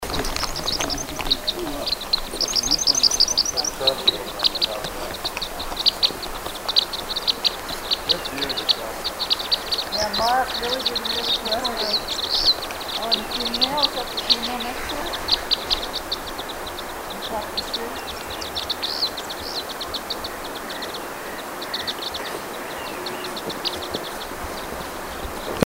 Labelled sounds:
Red Crossbill (Loxia curvirostra)
- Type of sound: call, song
- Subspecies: himalayensis
- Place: Yotong La, Bhutan
- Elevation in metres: 3400
- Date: 2012-11-04 13:00
- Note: A large group seen here including male and females. Just below the pass in fir and pine habitat next to the road. Male singing from fir as several birds moved back and forth between the trees